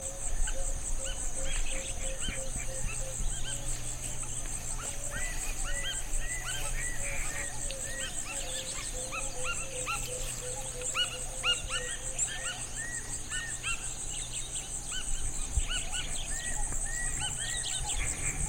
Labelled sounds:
Red-throated Bee-eater (Merops bulocki)
- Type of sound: call
- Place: West Gonja, Northern Region, Ghana
- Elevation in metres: 140
- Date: 2016-11-18 09:00